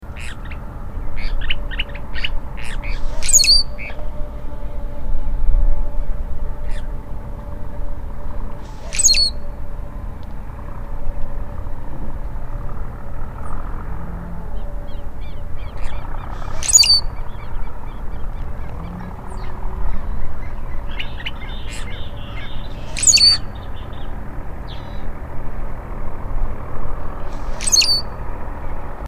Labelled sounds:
Screaming Cowbird (Molothrus rufoaxillaris)
- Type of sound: call
- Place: Coromandel, Minas Gerais, Brazil
- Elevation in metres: 800
- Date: 2013-06-06 06:34